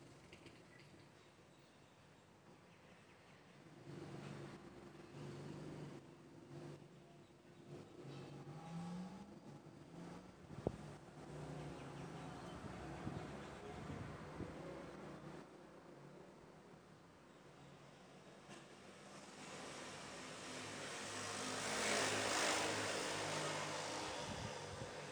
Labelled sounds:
Common Myna (Acridotheres tristis)
- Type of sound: song